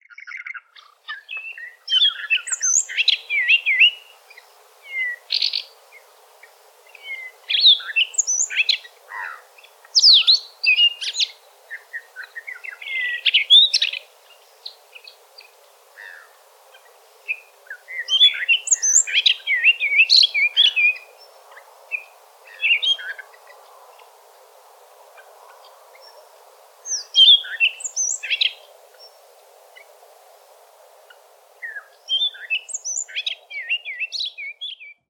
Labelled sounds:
Cape Robin-Chat (Cossypha caffra)
- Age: adult
- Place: City of Matlosana (near Klerksdorp), Southern DC, North West, South Africa
- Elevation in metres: 1300
- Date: 2021-08-10 16:00
- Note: Calling along river